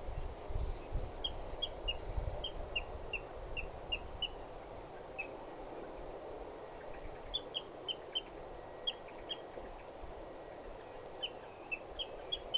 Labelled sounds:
Water Rail (Rallus aquaticus)
- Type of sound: call